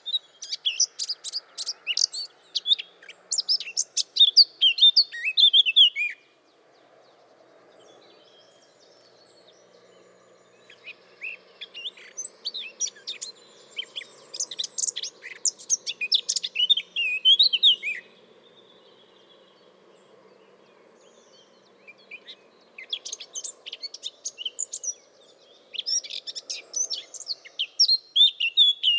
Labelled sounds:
Eurasian Blackcap (Sylvia atricapilla)
- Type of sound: song